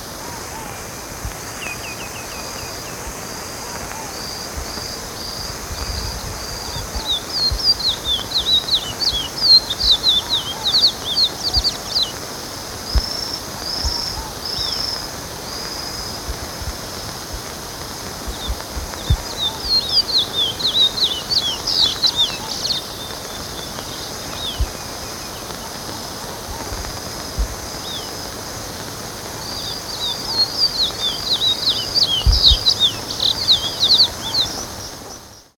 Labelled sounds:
Thick-billed Seed Finch (Sporophila funerea)
- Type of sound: song